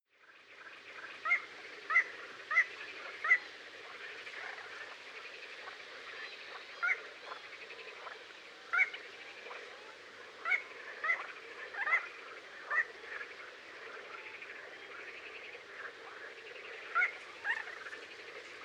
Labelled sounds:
Little Crake (Zapornia parva)
- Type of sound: song
- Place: Wetering, Wetering (near Nederland), Steenwijkerland, Overijssel, Netherlands
- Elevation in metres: 0
- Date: 2021-06-05 00:58